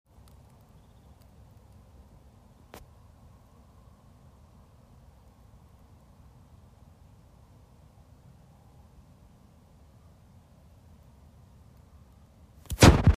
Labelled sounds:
Snow Bunting (Plectrophenax nivalis)
- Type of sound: call, flight call
- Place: Dlouhá Loučka, Olomouc, Olomoucký kraj, Czech Republic
- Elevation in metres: 260
- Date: 2022-01-31 08:00